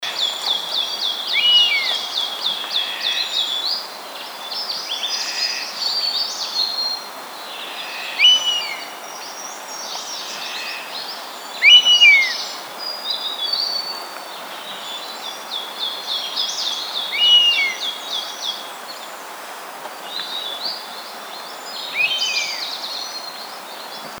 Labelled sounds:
Crested Honey Buzzard (Pernis ptilorhynchus)
- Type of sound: flight call
- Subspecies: ruficollis
- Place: Longcanggou, Yingjing, Sichuan, China
- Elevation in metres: 1800
- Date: 2014-05-31 11:22
- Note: [subspecies a bit speculative - this could be a migrant moving north at this time of year]